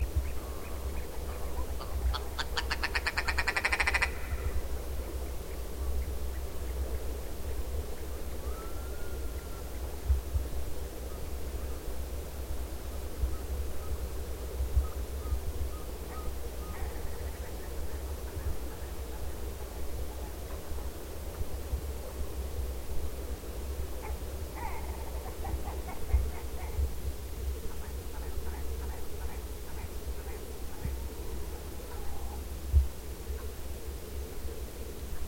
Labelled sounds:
Willow Ptarmigan (Lagopus lagopus)
- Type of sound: display
- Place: Straumsbukta, Norway
- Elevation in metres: 25
- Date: 2010-04-07 04:30
- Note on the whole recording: Telinga, Behringer C2 stereo-mics